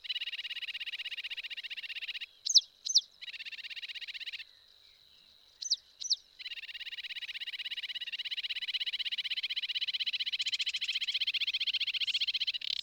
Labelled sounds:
Sedge Warbler (Acrocephalus schoenobaenus)
- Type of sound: song